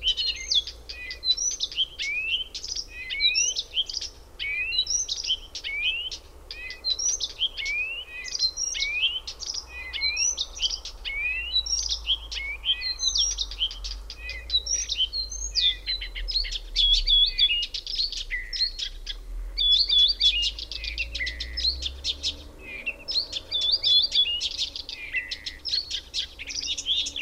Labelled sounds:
Blyth's Reed Warbler (Acrocephalus dumetorum)